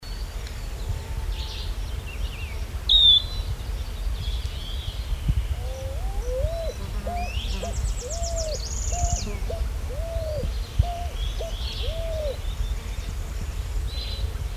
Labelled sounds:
Rufous Casiornis (Casiornis rufus)
- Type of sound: call
- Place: Santiago del Estero: Destacamento Aybal, PN Copo, Argentina
- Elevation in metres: 160
- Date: 2021-11-13 07:10